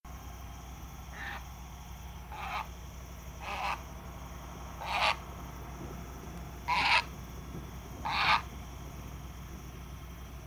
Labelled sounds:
Little Egret (Egretta garzetta)
- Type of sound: call, flight call
- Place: Área Metropolitana de Sevilla (near Isla Mayor), Sevilla, Andalucía, Spain
- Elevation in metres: 0
- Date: 2018-08-07 01:00